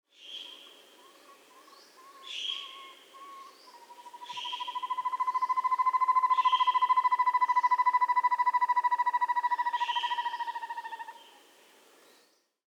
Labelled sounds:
Asian Barred Owlet (Glaucidium cuculoides)
- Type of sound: song
- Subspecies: bruegeli
- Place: Tambon Ban Luang, Amphoe Chom Thong, Chang Wat Chiang Mai, Thailand
- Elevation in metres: 600
- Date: 2016-03-01 07:30